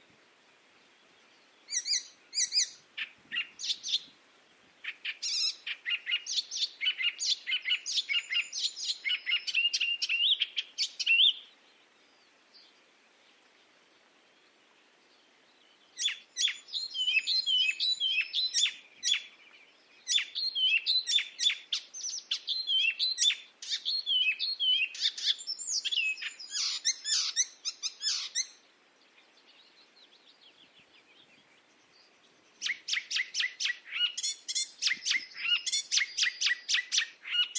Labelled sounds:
Icterine Warbler (Hippolais icterina)
- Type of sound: song